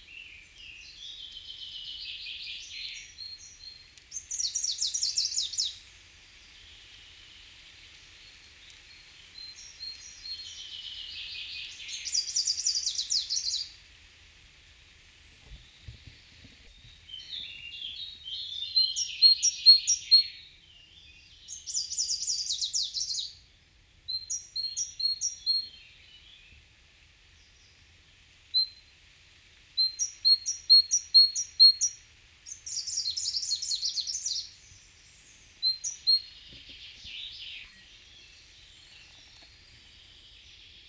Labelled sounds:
Greenish Warbler (Phylloscopus trochiloides)
- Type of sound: song